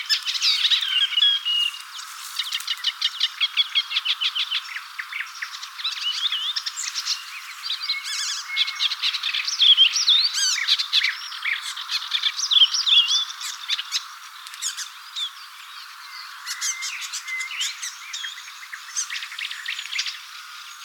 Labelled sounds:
Icterine Warbler (Hippolais icterina)
- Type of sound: song